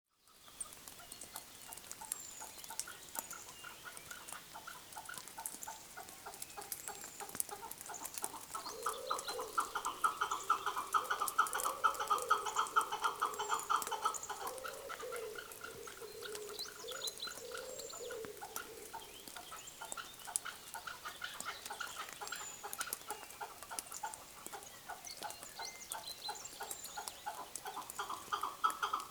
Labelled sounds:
Chukar Partridge (Alectoris chukar)
- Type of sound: song
- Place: Khakestar, Razavi Khorasan Province, Iran
- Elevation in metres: 1800
- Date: 2022-05-03 10:20